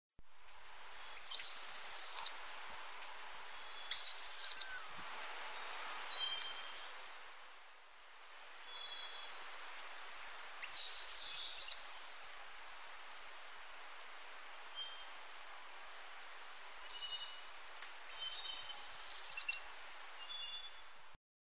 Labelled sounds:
White-rumped Hawk (Parabuteo leucorrhous)
- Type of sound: call
- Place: Pichincha: Tandayapa ridge 3 km SSW Tandayapa, Ecuador
- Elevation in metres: 2350
- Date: 1997-07-26